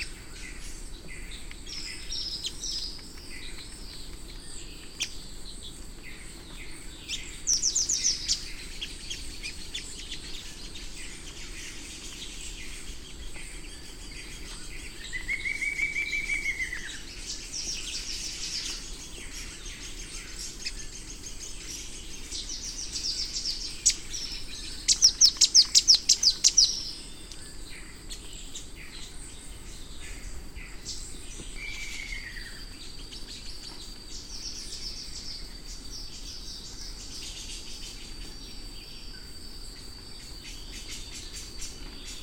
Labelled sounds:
Streak-capped Antwren (Terenura maculata)
- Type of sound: call